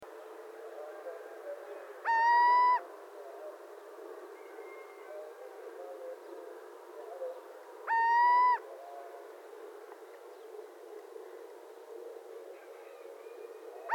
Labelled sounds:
Little Owl (Athene noctua)
- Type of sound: song???
- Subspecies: lilith
- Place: Khatmat Milalah, Oman
- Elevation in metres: 0
- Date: 2010-01-26 05:45
- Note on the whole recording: Reidentified as taxon lilith by Shaun Peters